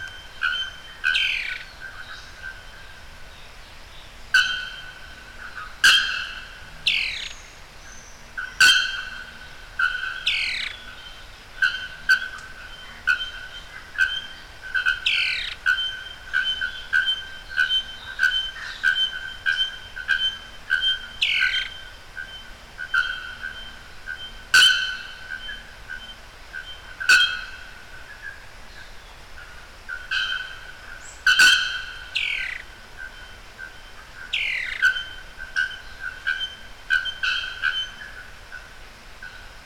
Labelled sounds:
Bare-throated Bellbird (Procnias nudicollis)
- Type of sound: ID certainty 100%. (Archiv. tape 336 side B track 20 seq. B)